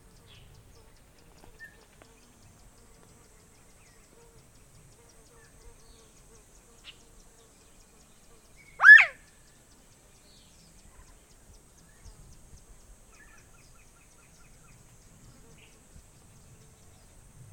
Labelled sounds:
Elegant Quail (Callipepla douglasii)
- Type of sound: call